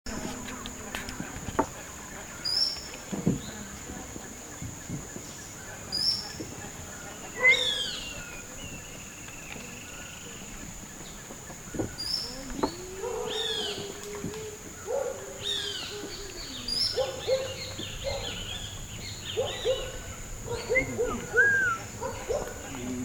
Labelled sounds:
Ochre-lored Flatbill (Tolmomyias flaviventris)
- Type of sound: call
- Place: San José del Guaviare, Guaviare, Colombia
- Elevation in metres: 220
- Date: 2013-05-09 08:30
- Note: Respondio al playback de los llamados que le pusimos de Tolmomyias traylori